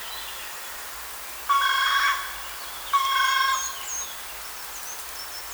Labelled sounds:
Carrion Crow (Corvus corone)
- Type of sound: song
- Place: Galez, Hautes-Pyrénées, Occitanie, France
- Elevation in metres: 480
- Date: 2021-05-12 08:35